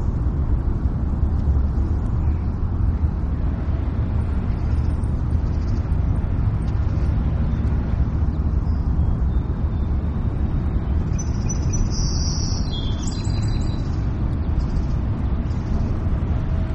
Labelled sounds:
Song Sparrow (Melospiza melodia)
- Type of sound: song